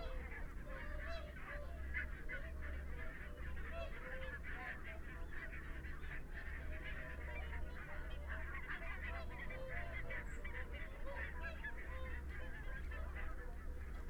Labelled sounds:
Pink-footed Goose (Anser brachyrhynchus)